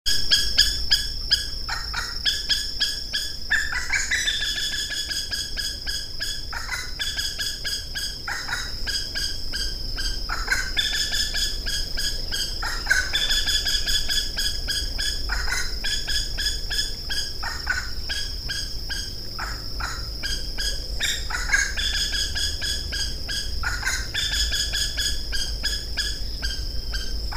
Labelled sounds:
Slaty-breasted Wood Rail (Aramides saracura)
- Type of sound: alarm call
- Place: Margem do Rio Sesmarias, Bairro Ipiranga, Resende, Rio de Janeiro, Brazil
- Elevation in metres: 400
- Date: 2019-04-01 06:18
- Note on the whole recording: Gravador: iPhone 7 - app Voice Record Pro Microfone: Parábola e microfone Boya BY-M1